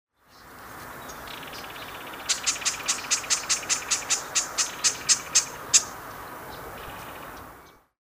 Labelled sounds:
Marsh Wren (Cistothorus palustris)
- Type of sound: call
- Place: Dairymart Ponds, San Diego County, California, United States
- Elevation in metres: 10
- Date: 2018-11-05 08:53